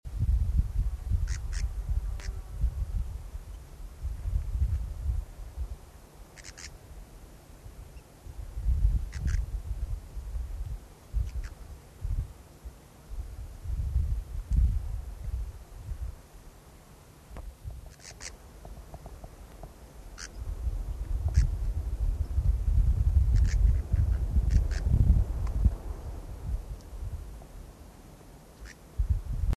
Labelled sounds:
New Guinea Thornbill (Acanthiza murina)
- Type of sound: call
- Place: Lake Habbema trek, Snow Mountains, Papua, Indonesia
- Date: 2002-06-27 11:00